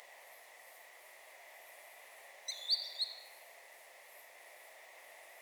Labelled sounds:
Green Sandpiper (Tringa ochropus)
- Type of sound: nocturnal flight call
- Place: Saint-Pavace, Sarthe, Pays de la Loire, France
- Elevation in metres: 50
- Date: 2020-08-24 05:30